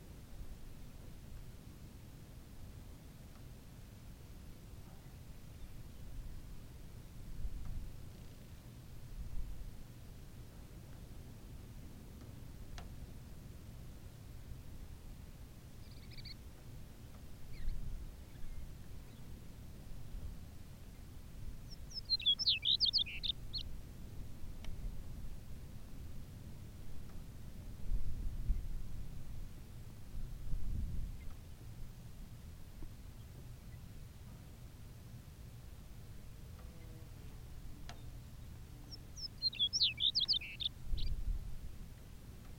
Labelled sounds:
Chestnut-collared Longspur (Calcarius ornatus)
- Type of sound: song